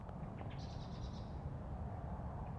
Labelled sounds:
Common Blackbird (Turdus merula)
- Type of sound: call
- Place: Mykolaiv, Mykolaivs'kyi district, Lviv Oblast, Ukraine
- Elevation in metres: 280
- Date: 2023-03-09 06:00